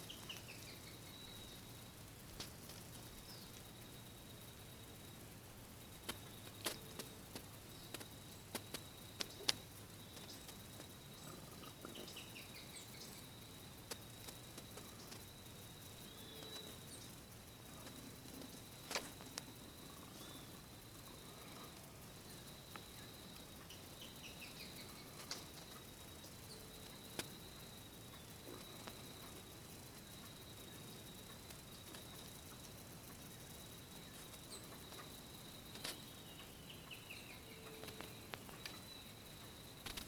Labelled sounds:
Pearly-vented Tody-Tyrant (Hemitriccus margaritaceiventer)
- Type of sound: song